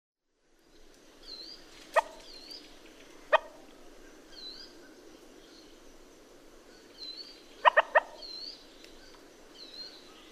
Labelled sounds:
Crested Coua (Coua cristata)
- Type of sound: call
- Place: Ankarafantsika NP, Mahajanga, Madagascar
- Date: 2012-10-10 07:00